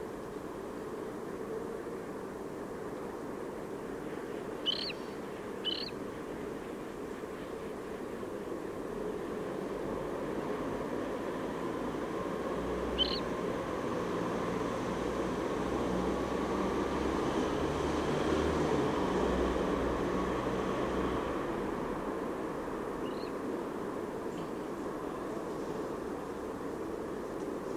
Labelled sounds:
Sandwich Tern (Thalasseus sandvicensis)
- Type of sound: nocturnal flight call
- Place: Chesterton, Cambridge, United Kingdom
- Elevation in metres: 10
- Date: 2018-09-22 21:34